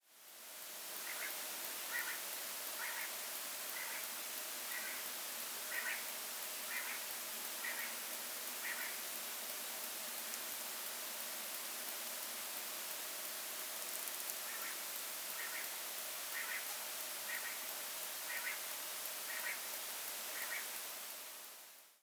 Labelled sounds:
Common Quail (Coturnix coturnix)
- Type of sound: flight call, nocturnal flight call
- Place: Tarnos, Landes, Nouvelle-Aquitaine, France
- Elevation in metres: 40
- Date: 2019-07-01 05:00
- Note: Filters use : high pass filter : 1000kHz - 12 dB, amplify : 10dB, fade in, fade out